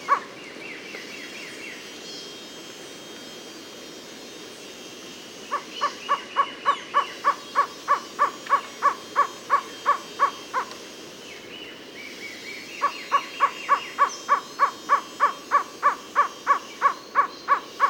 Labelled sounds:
Slaty-tailed Trogon (Trogon massena)
- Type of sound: song